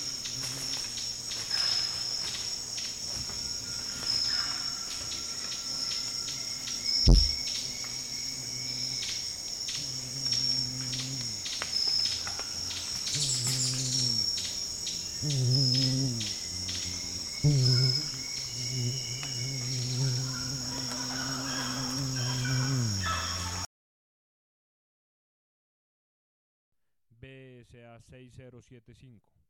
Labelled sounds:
Fiery Topaz (Topaza pyra)